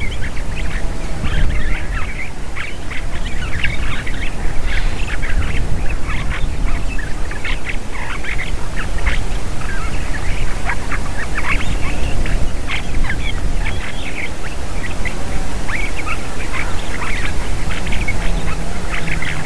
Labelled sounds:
Fieldfare (Turdus pilaris)
- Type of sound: song